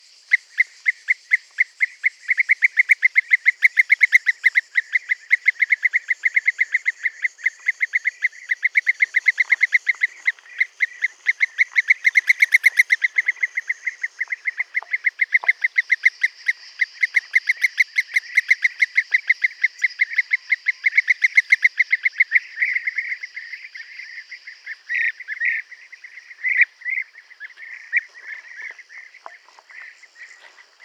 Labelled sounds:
European Bee-eater (Merops apiaster)
- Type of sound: alarm call, over the nest
- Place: Générac, Gard, Occitanie, France
- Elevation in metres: 90
- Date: 2017-07-22 20:30